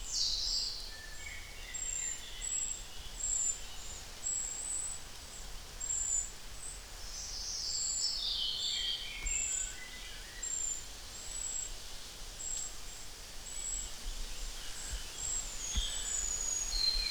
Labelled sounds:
Eurasian Treecreeper (Certhia familiaris)